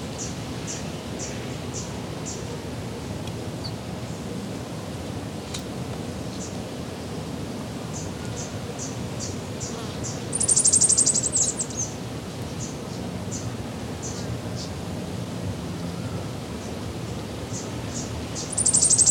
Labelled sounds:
Rusty Flowerpiercer (Diglossa sittoides)
- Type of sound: song